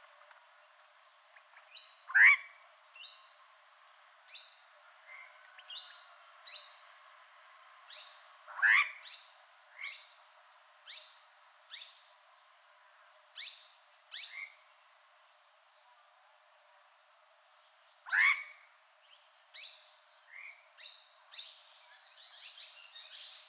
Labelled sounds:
Black-hooded Oriole (Oriolus xanthornus)